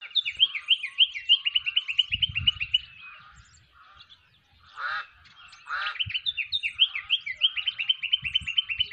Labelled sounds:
Banded Parisoma (Curruca boehmi)
- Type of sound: song
- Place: Oldonyosambu, Arusha, Tanzania
- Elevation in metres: 1800
- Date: 2020-10-18 8:19